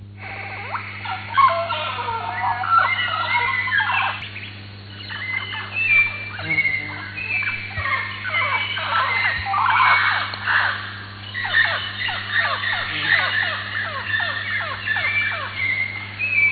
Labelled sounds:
Southern Mealy Amazon (Amazona farinosa)
- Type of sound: call
- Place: Cocha Cashu Biological Station, Manu National Park, Peru
- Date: 2002-09-25